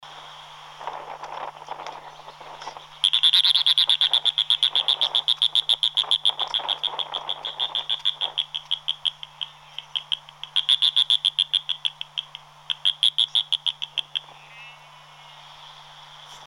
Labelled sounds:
Shy Albatross (Thalassarche cauta)
- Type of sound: nesting birds in colony
- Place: Aukland Islands, New Zealand
- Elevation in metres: 250
- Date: 2000-11-27 09:00
- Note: taken of a video. Most calls made as member of pair arrived